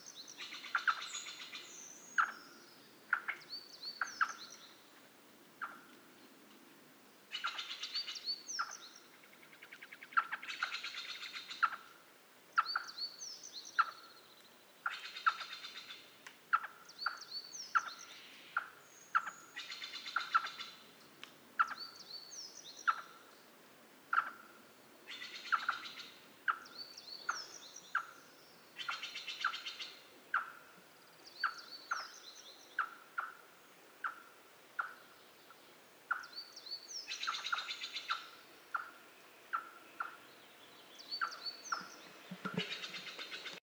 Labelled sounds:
Mountain Trogon (Trogon mexicanus)